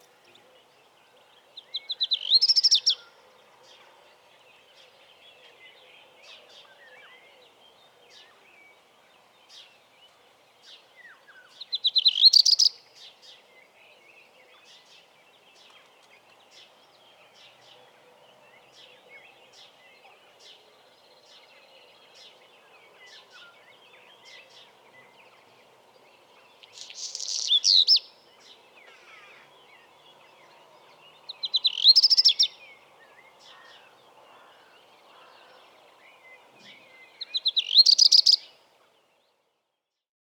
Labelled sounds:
Common Redstart (Phoenicurus phoenicurus)
- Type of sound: song